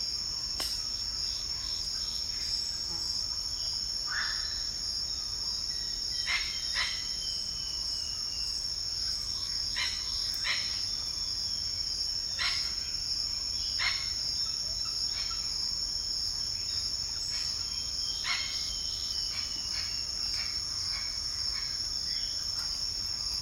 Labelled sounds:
Curl-crested Aracari (Pteroglossus beauharnaisii)
- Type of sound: call